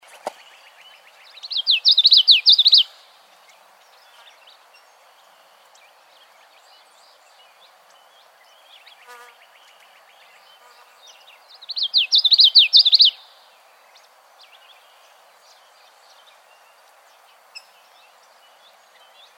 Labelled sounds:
Common Yellowthroat (Geothlypis trichas)
- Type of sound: song
- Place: Sabine Woods, Texas, United States
- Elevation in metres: 2
- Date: 2012-04-30 16:40
- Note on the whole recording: Natural song from a male perched about 3m up in dead live oak amid dry marsh grass near chenier. Probably a local breeder